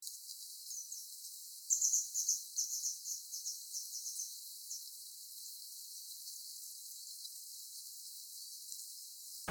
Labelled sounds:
White Wagtail (Motacilla alba)
- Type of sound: flight call
- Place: Abchasia, Pizunda, Georgia
- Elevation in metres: 80
- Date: 2014-08-20 18:00